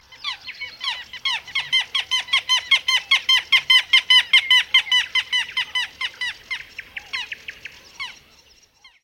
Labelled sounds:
Little Gull (Hydrocoloeus minutus)
- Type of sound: call
- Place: Siikalahti, Parikkala, South Karelia, Finland
- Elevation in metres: 70
- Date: 2008-05-27 07:00